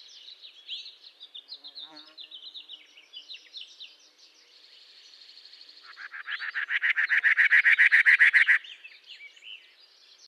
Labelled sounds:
Cactus Wren (Campylorhynchus brunneicapillus)
- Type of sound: song